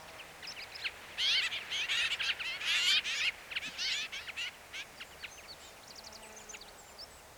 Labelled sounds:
Brambling (Fringilla montifringilla)
- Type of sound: call
- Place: Armorique Natural Regional Park (near Ouessant), Finistère, Bretagne, France
- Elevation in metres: 30
- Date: 2021-11-11 08:00